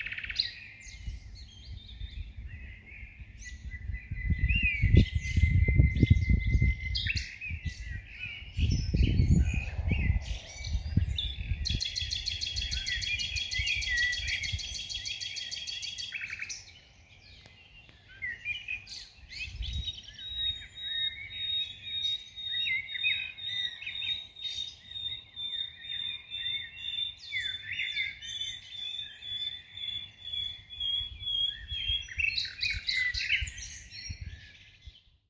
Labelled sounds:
Common Nightingale (Luscinia megarhynchos)
- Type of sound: song